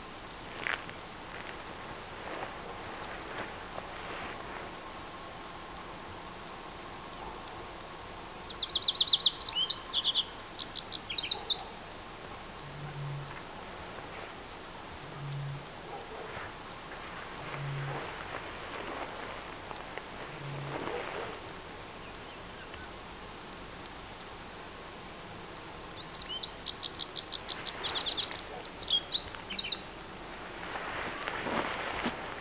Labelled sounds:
Olive-backed Pipit (Anthus hodgsoni)
- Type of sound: song